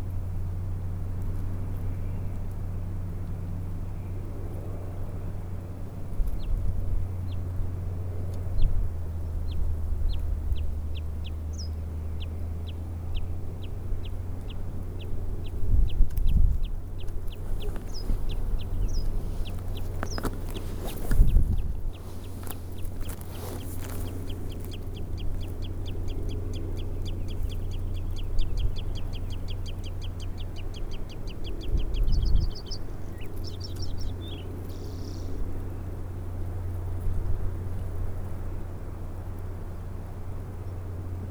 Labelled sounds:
Bluethroat (Luscinia svecica)
- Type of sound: song